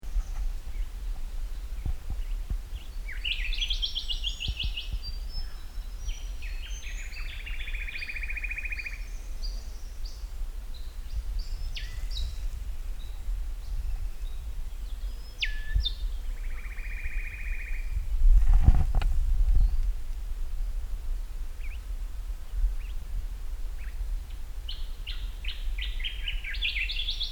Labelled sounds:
Rufous Whistler (Pachycephala rufiventris)
- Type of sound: call, song
- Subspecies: rufiventris
- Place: Mogo Creek, Yengo National Park, New South Wales, Australia
- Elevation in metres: 240